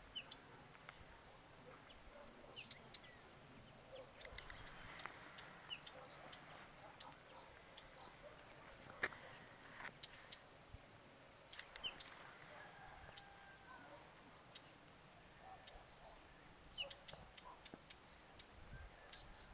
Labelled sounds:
Whinchat (Saxicola rubetra)
- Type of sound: call